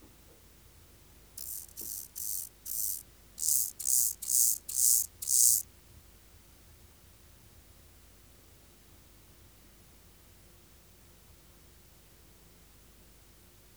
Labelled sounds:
Mottled Grasshopper (Myrmeleotettix maculatus)
- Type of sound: calling song
- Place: Wekeromse Zand, Netherlands
- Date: 1993-06-07